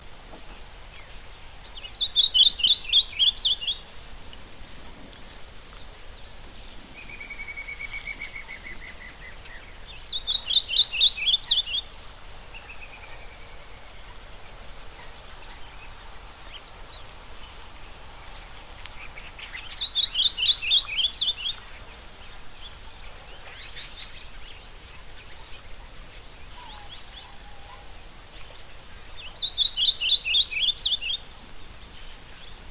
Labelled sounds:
Masked Yellowthroat (Geothlypis aequinoctialis)
- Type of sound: song
- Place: Laguna Unare, Anzoategui, Venezuela
- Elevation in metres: 0
- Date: 2002-08-04 07:00
- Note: ID certainty 100%. (Archiv. tape 159 side A track 32 seq. A)